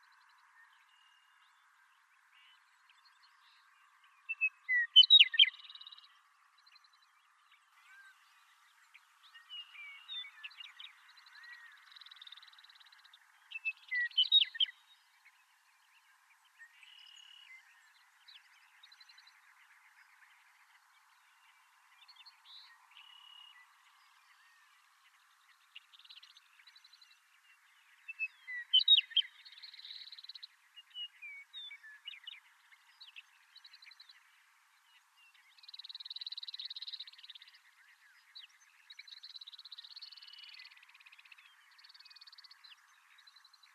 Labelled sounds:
Western Meadowlark (Sturnella neglecta)